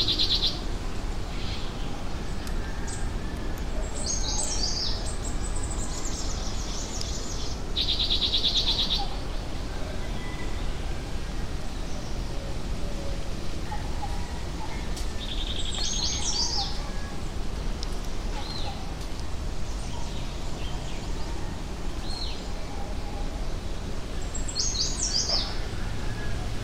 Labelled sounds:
San Andres Vireo (Vireo caribaeus)
- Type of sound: song